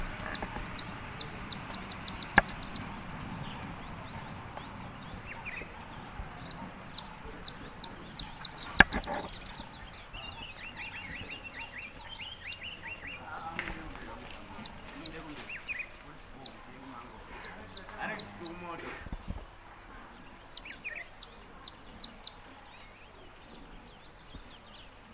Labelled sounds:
Amethyst Sunbird (Chalcomitra amethystina)
- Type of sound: song
- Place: Bruce-Miller Farm, Choma, Southern, Zambia
- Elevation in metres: 1200
- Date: 2014-01-14 12:00